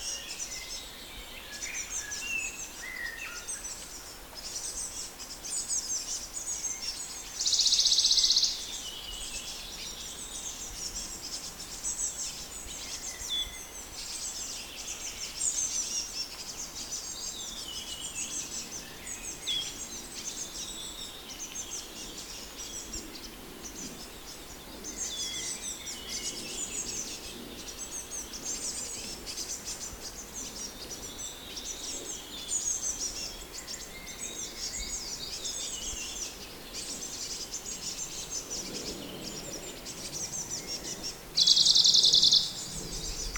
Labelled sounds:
Wood Warbler (Phylloscopus sibilatrix)